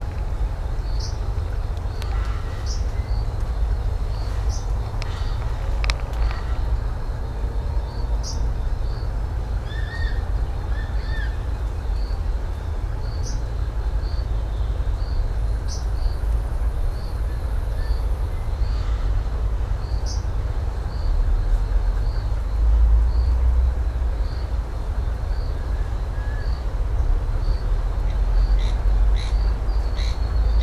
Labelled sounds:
Arctic Warbler (Phylloscopus borealis)
- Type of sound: call
- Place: Rally, New Taipei City, Taiwan
- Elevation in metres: 10
- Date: 2023-02-11 09:53